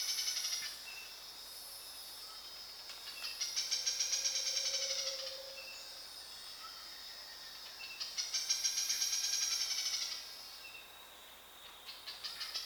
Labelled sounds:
Lineated Foliage-gleaner (Syndactyla subalaris)